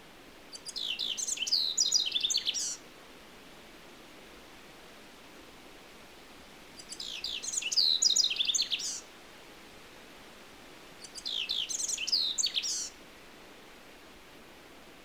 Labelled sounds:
House Wren (Troglodytes aedon)
- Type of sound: song